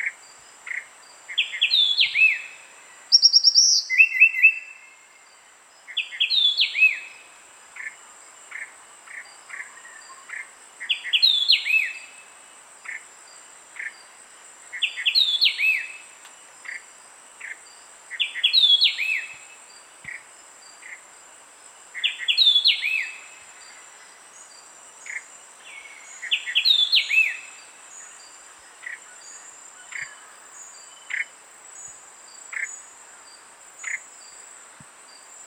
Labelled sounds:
White-breasted Wood Wren (Henicorhina leucosticta)
- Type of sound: song